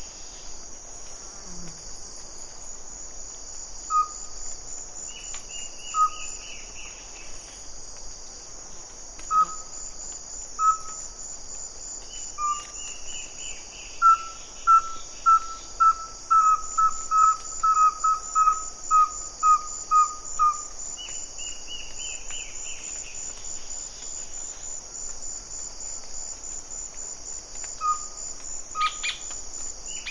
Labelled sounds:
Rusty-belted Tapaculo (Liosceles thoracicus)